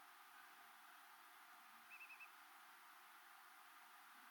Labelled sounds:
Eurasian Whimbrel (Numenius phaeopus)
- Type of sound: nocturnal flight call
- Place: Plaça Vila VNG - Catalunya, Spain
- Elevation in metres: 20
- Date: 2020-04-11 00:49